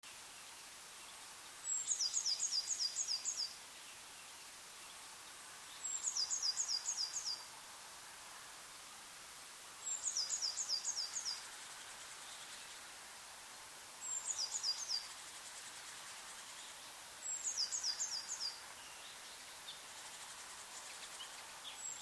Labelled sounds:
Eurasian Blue Tit (Cyanistes caeruleus)
- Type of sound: song
- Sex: male
- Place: arroyo algarbe, hinojos, huelva, andalucía, Spain
- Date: 2016-01-26
- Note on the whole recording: Grabado en un bosquete de árboles hornamentales que pertenecía a un hotel rural que fracasó y ahora están asilvestrados. Cerca hay un olivar y un trigal divididos por un arroyo jalonado de zarzas y algunos álamos